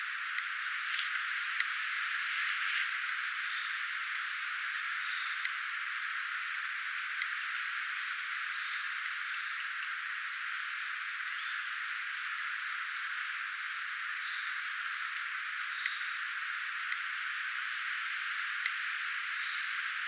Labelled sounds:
Daurian Redstart (Phoenicurus auroreus)
- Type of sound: call
- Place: Rechka Mishiha village at Baikal Ringing Station, Tankhoy, Irkutsk, Russian Federation
- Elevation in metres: 461
- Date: 2018-05-27 10:32